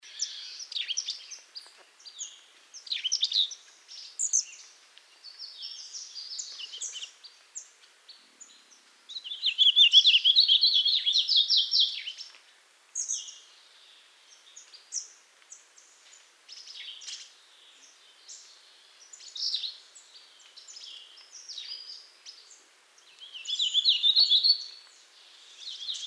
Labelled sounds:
Mexican Chickadee (Poecile sclateri)
- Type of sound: call
- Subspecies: eidos
- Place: Mesa de Arturo area, above Urique, Chihuahua, Mexico
- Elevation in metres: 2100
- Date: 2013-08-13 08:21